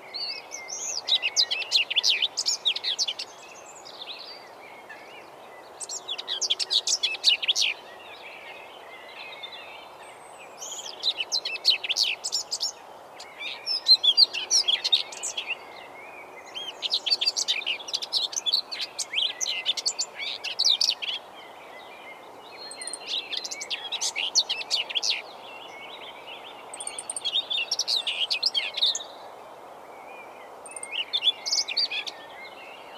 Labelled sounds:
Common Whitethroat (Curruca communis)